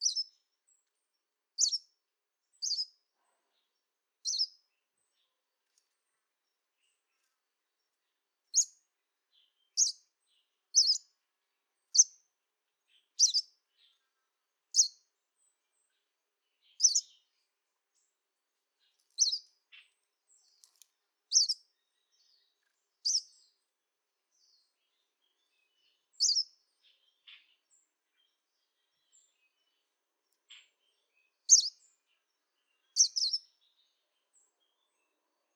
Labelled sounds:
Hume's Leaf Warbler (Phylloscopus humei)
- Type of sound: call